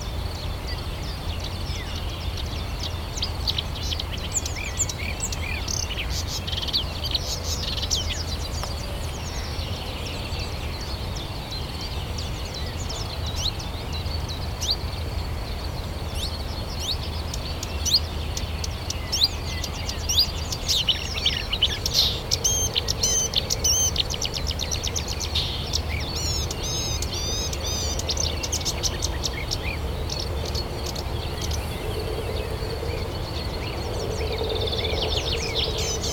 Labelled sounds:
Marsh Warbler (Acrocephalus palustris)
- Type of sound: song